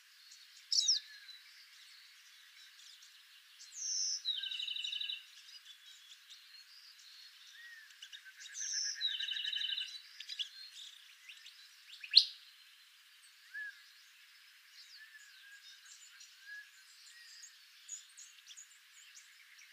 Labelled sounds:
Pine Siskin (Spinus pinus)